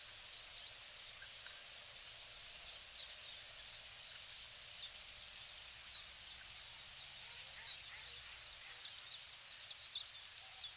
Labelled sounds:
Common Chiffchaff (Phylloscopus collybita)